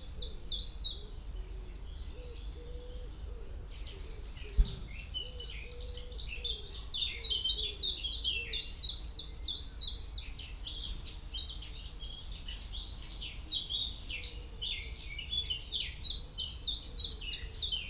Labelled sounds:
Common Chiffchaff (Phylloscopus collybita)
- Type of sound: song